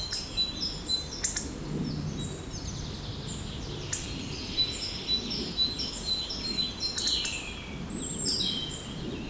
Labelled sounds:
Hawfinch (Coccothraustes coccothraustes)
- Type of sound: call
- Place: Kalmthout, Antwerpen, Vlaanderen, Belgium
- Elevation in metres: 20
- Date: 2018-05-26 00:00